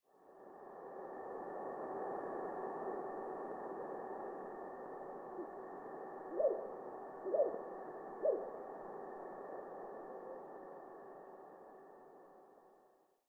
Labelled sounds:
Mottled Owl (Strix virgata)
- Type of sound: call
- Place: Cerro del Huitepec, San Cristobal de las Casas, Chiapas, Mexico
- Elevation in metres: 2600
- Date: 2010-01-20